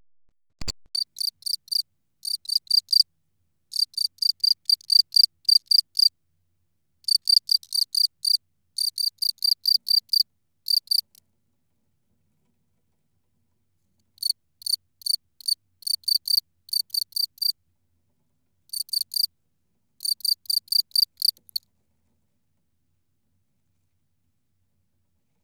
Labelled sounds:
Field Cricket (Gryllus campestris)
- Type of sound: courtship song